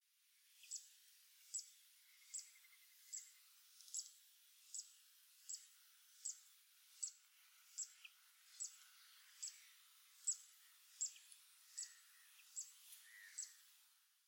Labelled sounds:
Zitting Cisticola (Cisticola juncidis)
- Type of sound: song
- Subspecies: uropygialis
- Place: Langue de Barbarie NP, Saint-Louis, Senegal
- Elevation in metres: 1
- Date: 2015-06-19 18:30
- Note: Probably singing while perched rather than in flight